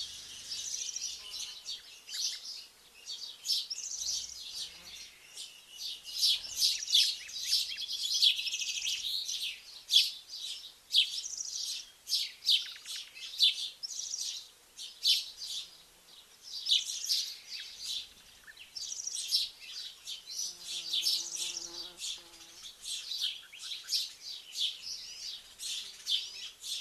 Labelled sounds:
House Sparrow (Passer domesticus)